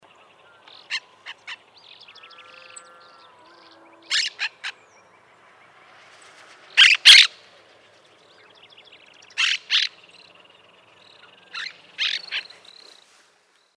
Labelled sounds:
Monk Parakeet (Myiopsitta monachus)
- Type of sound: flight call
- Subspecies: monachus
- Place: Barra do Quaraí, Brazil
- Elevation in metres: 50
- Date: 2004-08-28 08:36
- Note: Espinilho parkland. Three birds